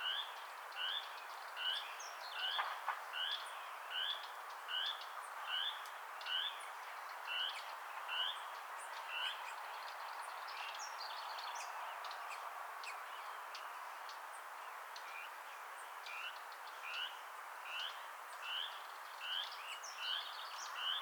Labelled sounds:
Dusky Tapaculo (Scytalopus fuscus)
- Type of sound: song